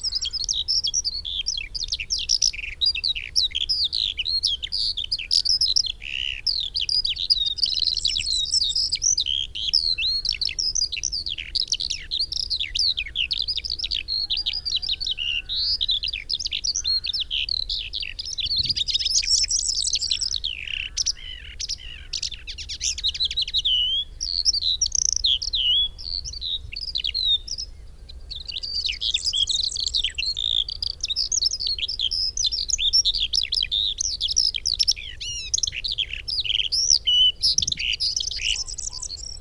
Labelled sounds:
Eurasian Skylark (Alauda arvensis)
- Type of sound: song